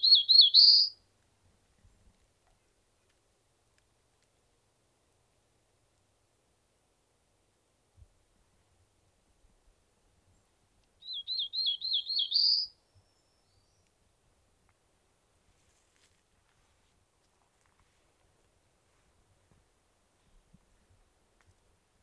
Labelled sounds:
Black-throated Blue Warbler (Setophaga caerulescens)
- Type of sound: song